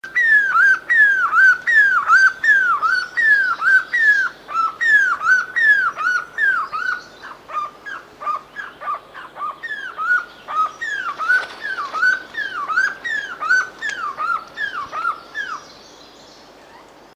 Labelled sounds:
Brown Mesite (Mesitornis unicolor)
- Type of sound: song
- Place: Ranomafana trail, Ranomafana NP, Fianarantsoa Prov., Madagascar
- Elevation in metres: 1200
- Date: 2001-11-27